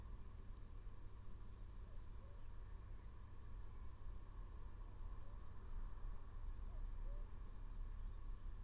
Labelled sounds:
Common Cuckoo (Cuculus canorus)
- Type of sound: song
- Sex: male
- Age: adult
- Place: Great Britain, North Yorkshire, England, United Kingdom
- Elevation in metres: 30
- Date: 2020-04-30 04:00